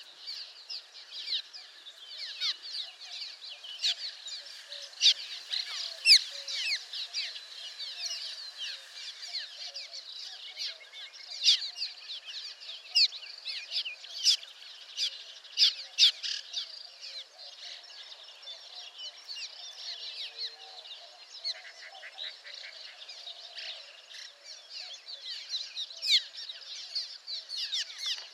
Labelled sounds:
American Cliff Swallow (Petrochelidon pyrrhonota)
- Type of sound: call